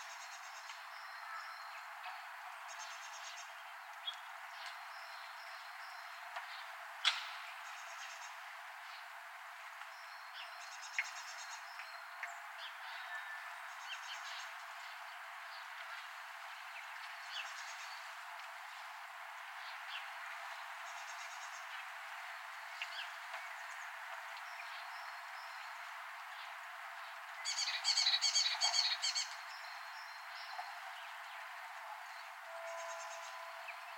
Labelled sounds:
Eurasian Blue Tit (Cyanistes caeruleus)
- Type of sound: call